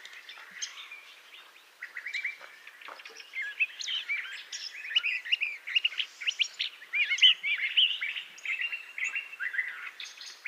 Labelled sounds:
Curve-billed Thrasher (Toxostoma curvirostre)
- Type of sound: song